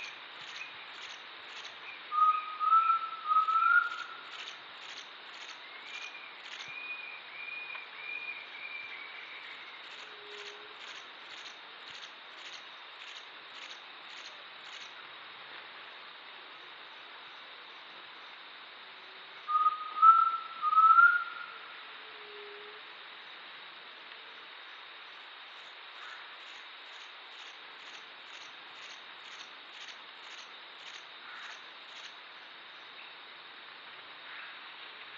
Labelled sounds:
Undulated Tinamou (Crypturellus undulatus)
- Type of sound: song